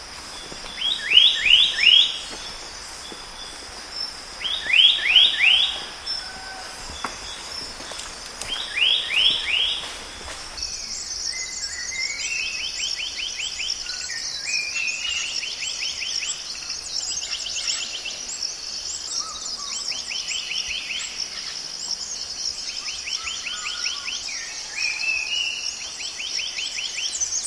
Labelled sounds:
Pale-blue Monarch (Hypothymis puella)
- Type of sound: song
- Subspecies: puella
- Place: Tangkoko Nature Reserve, Sulawesi, Indonesia
- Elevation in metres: 10
- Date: 2013-09-20 13:00